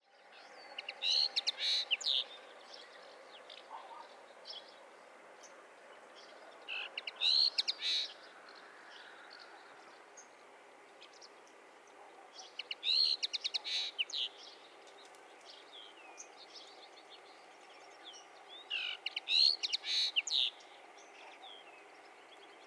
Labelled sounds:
Common Linnet (Linaria cannabina)
- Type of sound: song
- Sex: male
- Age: adult, juvenile
- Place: Poleski NP, Gmina Urszulin, Włodawa County, Lublin Voivodeship, Poland
- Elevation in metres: 170
- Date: 2023-07-19 06:20